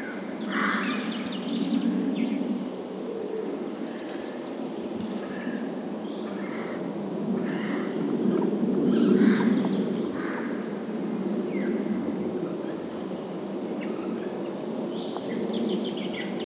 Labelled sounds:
Eurasian Jay (Garrulus glandarius)
- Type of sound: call